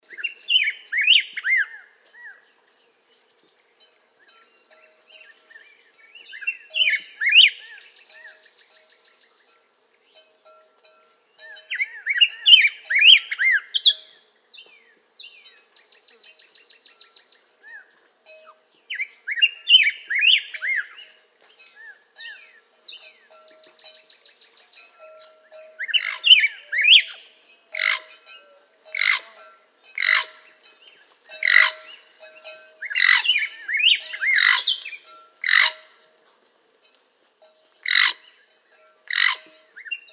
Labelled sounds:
Yellow Grosbeak (Pheucticus chrysopeplus)
- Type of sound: call, song
- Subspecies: dilutus
- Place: Arroyo Uvalama, Álamos, Sonora, Mexico
- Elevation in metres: 400
- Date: 2018-05-10 07:40